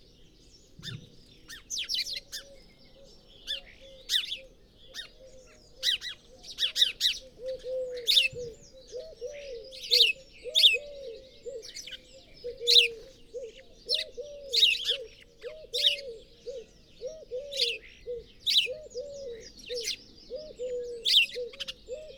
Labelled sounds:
House Sparrow (Passer domesticus)
- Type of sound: call